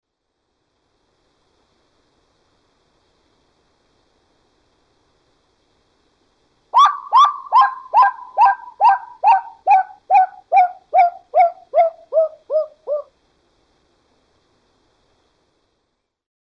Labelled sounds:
Black-throated Huet-huet (Pteroptochos tarnii)
- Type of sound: song, sporadic song
- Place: Argentina Parque Nacional Lanin (Termas de Epulaufquen), Neuquen, Argentina
- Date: 2002-11-24